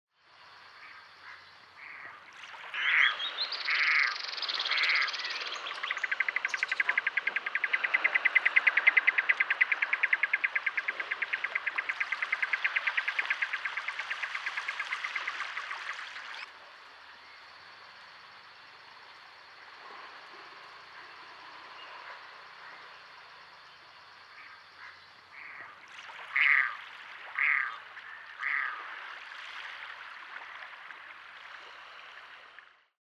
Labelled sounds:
Fuegian Steamer Duck (Tachyeres pteneres)
- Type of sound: call
- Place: Estero Caulin, Chiloé, X Región, Chile
- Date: 2018-12-05 12:00